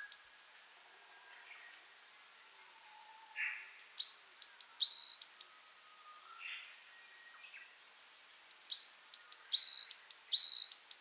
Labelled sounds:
Varied Tit (Sittiparus varius)
- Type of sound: song